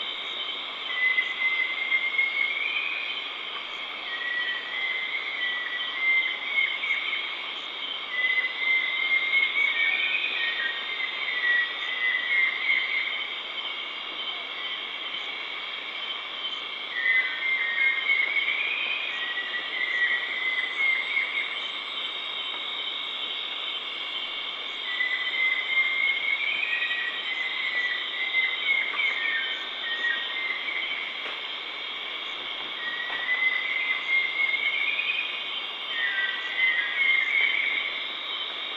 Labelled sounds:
Hook-billed Kingfisher (Melidora macrorrhina)
- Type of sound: song